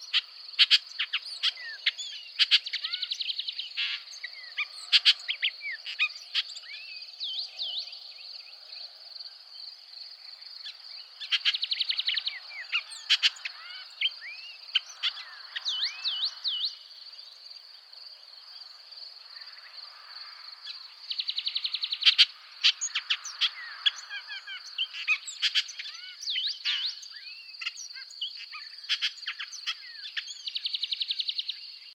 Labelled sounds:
Bullock's Oriole (Icterus bullockii)